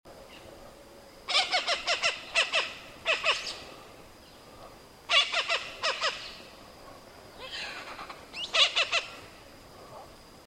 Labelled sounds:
Solomons Cockatoo (Cacatua ducorpsii)
- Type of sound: flight call
- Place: Mt Austen, Guadalcanal, Solomon Islands
- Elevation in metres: 380
- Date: 2014-09-19 09:30
- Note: Typical Corella-type screeches